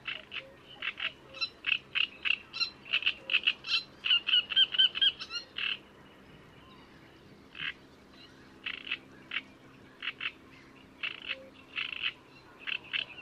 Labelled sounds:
Great Reed Warbler (Acrocephalus arundinaceus)
- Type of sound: song